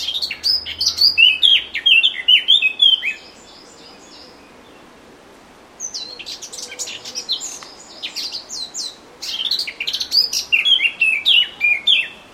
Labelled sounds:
Eurasian Blackcap (Sylvia atricapilla)
- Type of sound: song